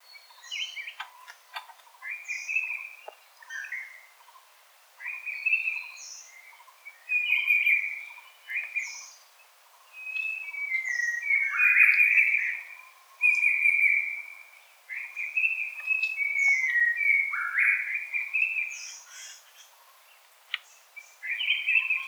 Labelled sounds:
Banded Bay Cuckoo (Cacomantis sonneratii)
- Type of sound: song
- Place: Pong Nam Ron, Fang District, Chiang Mai, Thailand
- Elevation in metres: 1700
- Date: 2024-01-26 09:53